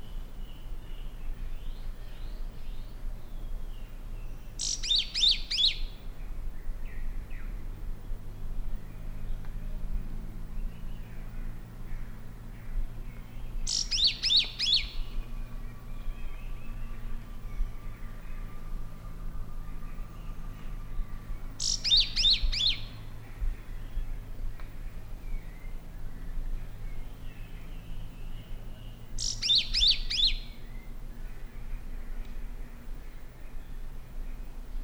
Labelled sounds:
Yellow-green Grosbeak (Caryothraustes canadensis)
- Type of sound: song